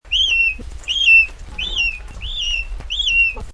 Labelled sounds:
Red-crowned Crane (Grus japonensis)
- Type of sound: call
- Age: juvenile
- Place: Brykin Bor, Spasskiy rayon, Ryazanskaya oblast', Russian Federation
- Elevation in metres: 150
- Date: 2014-06-15 09:00